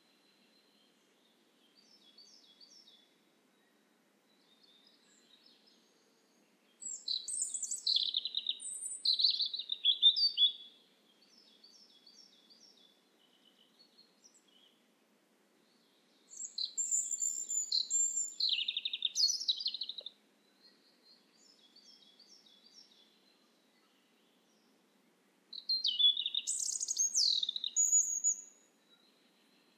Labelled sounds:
European Robin (Erithacus rubecula)
- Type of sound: song